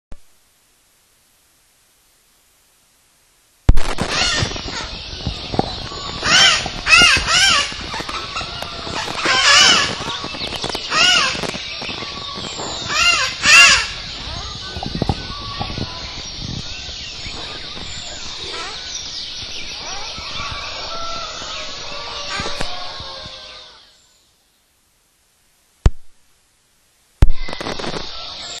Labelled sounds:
Lord Derby's Parakeet (Psittacula derbiana)
- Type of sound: call
- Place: China-, China
- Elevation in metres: 950
- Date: 2013-06-01